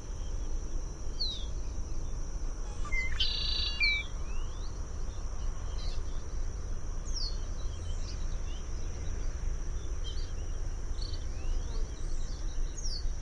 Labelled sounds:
Red-winged Blackbird (Agelaius phoeniceus)